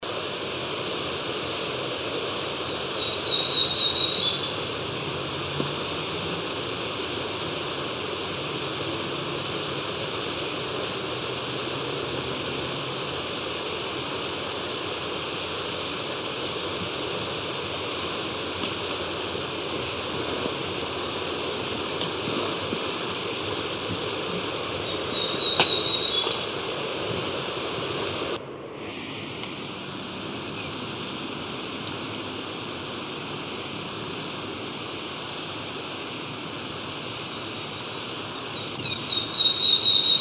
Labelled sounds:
Ruddy-tailed Flycatcher (Terenotriccus erythrurus)
- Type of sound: call
- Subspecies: fulvigularis
- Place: Los Ríos: 'Río Palenque Science Center', Ecuador
- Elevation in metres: 200
- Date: 1998-01-07 11:30